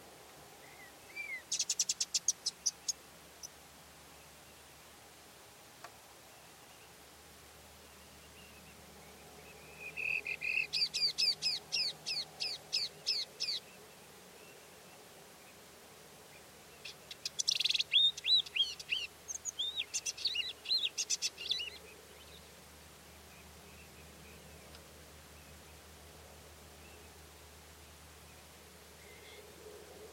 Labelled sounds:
Sabota Lark (Calendulauda sabota)
- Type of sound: mimicking